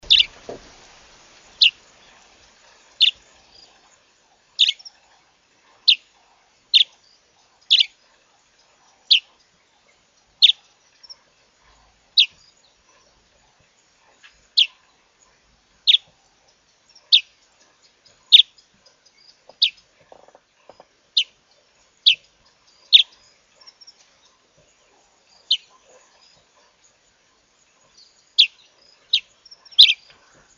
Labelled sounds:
Southern Grey-headed Sparrow (Passer diffusus)
- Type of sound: call
- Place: South Luangwa National Park Home, Zambia
- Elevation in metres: 510
- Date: 2006-02-02 07:00